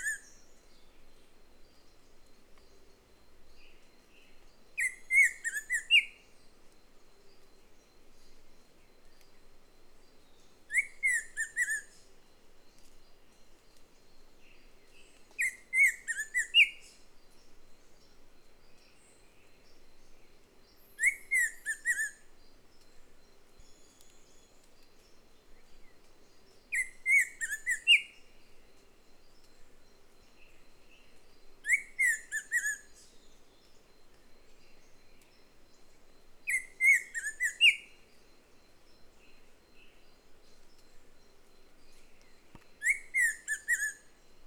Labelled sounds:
Black-throated Grosbeak (Saltator fuliginosus)
- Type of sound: song